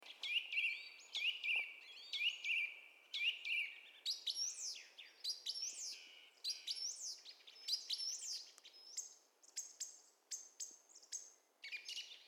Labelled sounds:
Song Thrush (Turdus philomelos)
- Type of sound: call, flight call, song
- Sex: male
- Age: adult
- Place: Montiola, Thüringen, Bludenz, Vorarlberg, Austria
- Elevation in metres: 700
- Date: 2014-03-19
- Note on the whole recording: song of an individual at dusk, flies off after (0:45), another individual in the background